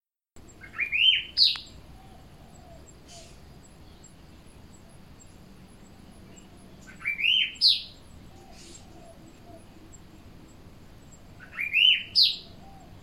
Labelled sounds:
Limestone Wren-Babbler (Napothera crispifrons)
- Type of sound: song
- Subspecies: calcicola
- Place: Chong Sarika, Phatthana Nikhom District, Lopburi, Thailand
- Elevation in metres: 130
- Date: 2020-08-11 09:00